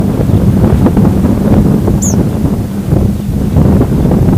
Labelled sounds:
Tree Pipit (Anthus trivialis)
- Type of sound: flight call, nocturnal flight call
- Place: Lakonia, Peloponnese Region, Decentralized Administration of Peloponnese, Western Greece and the Ionian, Greece
- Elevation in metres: 140
- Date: 2023-05-09 06:20